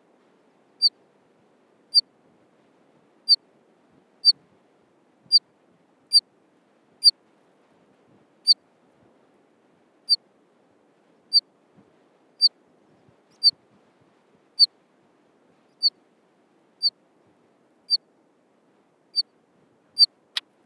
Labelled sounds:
Northern Wheatear (Oenanthe oenanthe)
- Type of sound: call